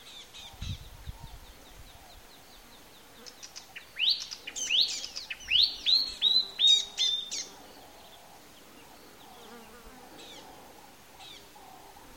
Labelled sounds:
Red-faced Cisticola (Cisticola erythrops)
- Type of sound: song
- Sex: male
- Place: Choma, Southern, Zambia
- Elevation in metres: 1400
- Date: 2015-02-10 08:30
- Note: Two birds interacting in canopy of miombo woodland